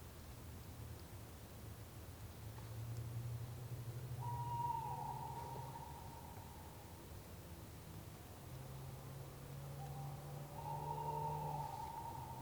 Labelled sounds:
Tawny Owl (Strix aluco)